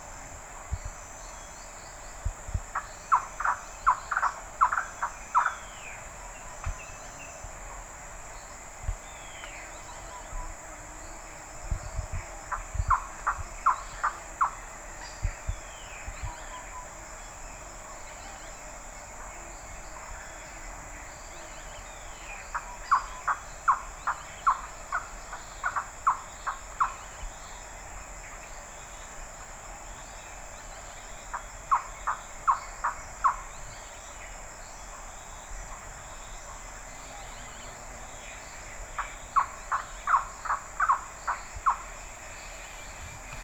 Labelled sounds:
Manu Antbird (Cercomacra manu)
- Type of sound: song